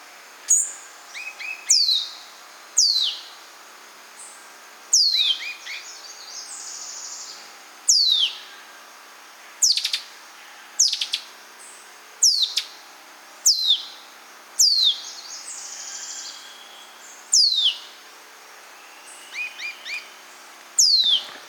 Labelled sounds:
Fulvous Shrike-Tanager (Lanio fulvus)
- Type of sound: call
- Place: Brownsweg, Brokopondo, Suriname
- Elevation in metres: 480
- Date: 2019-02-25 00:00